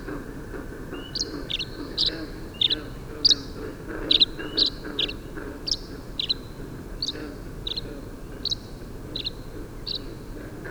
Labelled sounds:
Tree Swallow (Tachycineta bicolor)
- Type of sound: dawn song
- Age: adult
- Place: Township Of Cavan Monaghan (near Millbrook), Peterborough County, Ontario, Canada
- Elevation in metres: 260
- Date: 2023-05-30 04:30
- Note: Millbrook NFC station, nesting nearby